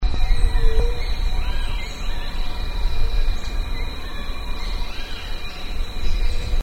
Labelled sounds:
Stripe-breasted Spinetail (Synallaxis cinnamomea)
- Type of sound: song
- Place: Vereda Cumaca, Municipio de Tibacuy, Cundinamarca, Colombia
- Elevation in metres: 1510
- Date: 2010-01-02 07:00